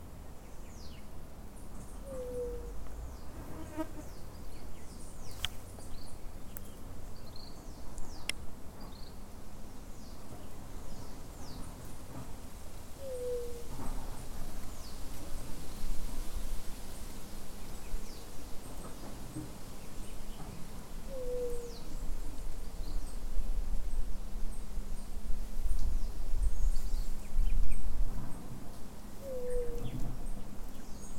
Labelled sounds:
Grenada Dove (Leptotila wellsi)
- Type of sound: song
- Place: Grenada, Mount Hartman Estate
- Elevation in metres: 10
- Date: 2018-06-26 10:00
- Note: Four birds heard during the morning. One bird seen at which point recording started. Bird 20m away from recorder